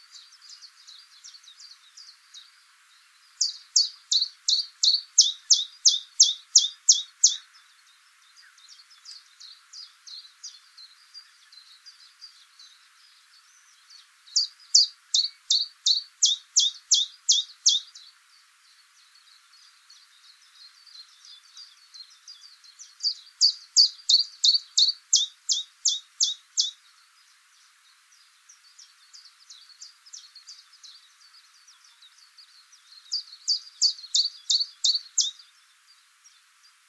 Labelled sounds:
Common Chiffchaff (Phylloscopus collybita)
- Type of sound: song